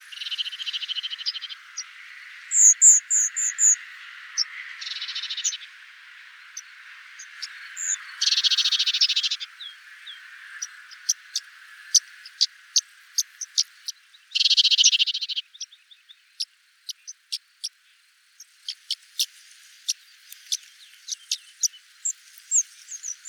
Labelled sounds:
Sombre Tit (Poecile lugubris)
- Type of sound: call
- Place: Comuna Niculițel, Județul Tulcea, Romania
- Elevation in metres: 60
- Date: 2014-06-24 08:30
- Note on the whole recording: Some birds are perched on a deciduous tree in a meadow